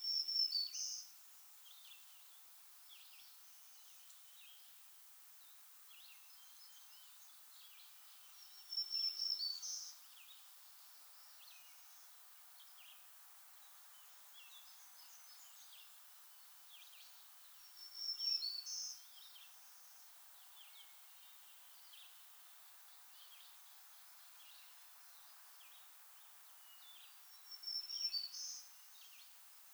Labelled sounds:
Black-throated Green Warbler (Setophaga virens)
- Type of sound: song